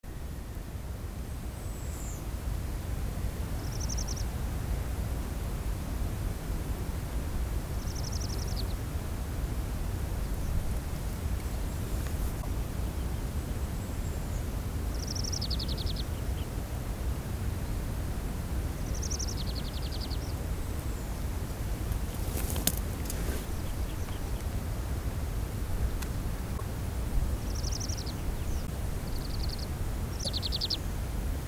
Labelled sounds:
Tree Pipit (Anthus trivialis)
- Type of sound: song
- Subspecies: haringtoni
- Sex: male
- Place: Zhualy District, Jambyl Province, Kazakhstan
- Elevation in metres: 2100
- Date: 2014-05-14 09:30